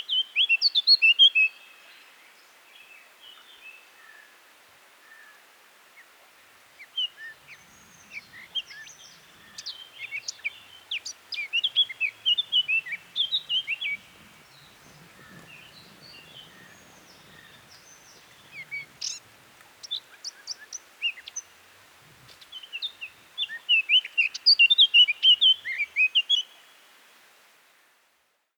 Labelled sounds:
Eurasian Blackcap (Sylvia atricapilla)
- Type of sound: song